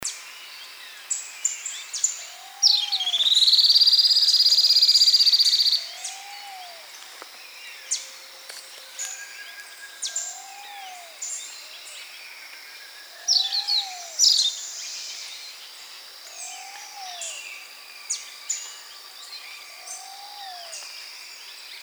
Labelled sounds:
Foothill Elaenia (Myiopagis olallai)
- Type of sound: call, song
- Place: Ridge NE of Puerto Ocopa, Junin dept., Peru
- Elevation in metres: 1350
- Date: 2012-06-24 07:30
- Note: Probably delayed response to playback from a bird in an isolated tree at edge of recently-cleared patch in upper tropical forest. Used Andrew Spencer's recordings from Ecuador for playback. Perched about 10m up. Photo: